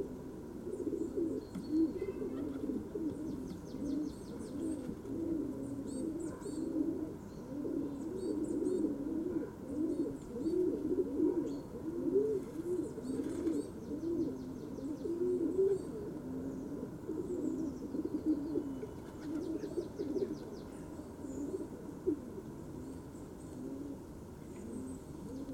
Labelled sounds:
Rock Dove (Columba livia)